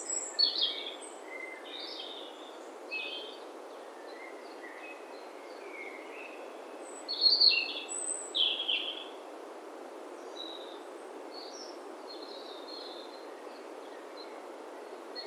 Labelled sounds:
European Robin (Erithacus rubecula)
- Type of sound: song